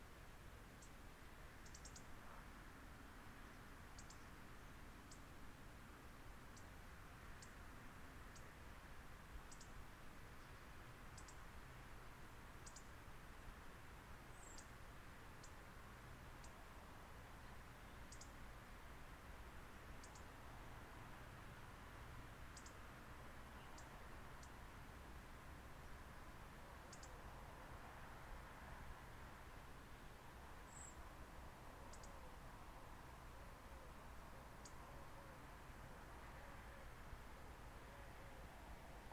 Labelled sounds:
Hawfinch (Coccothraustes coccothraustes)
- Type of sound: call
- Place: Morlaas, Pyrénées-Atlantiques, Aquitaine-Limousin-Poitou-Charentes, France
- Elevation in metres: 340